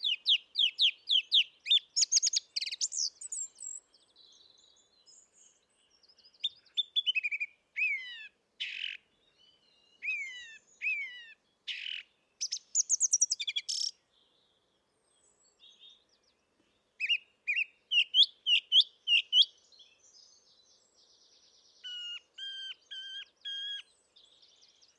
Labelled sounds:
Song Thrush (Turdus philomelos)